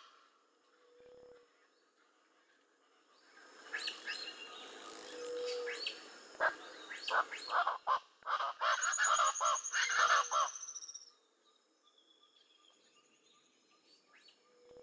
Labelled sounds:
Speckled Chachalaca (Ortalis guttata)